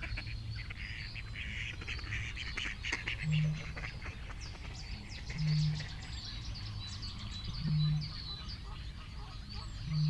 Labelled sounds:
Eurasian Bittern (Botaurus stellaris)
- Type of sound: song